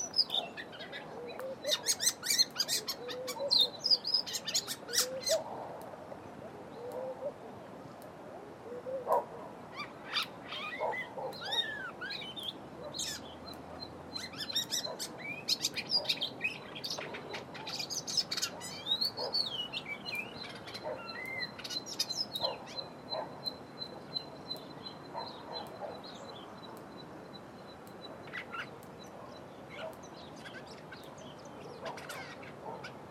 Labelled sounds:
Icterine Warbler (Hippolais icterina)
- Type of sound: song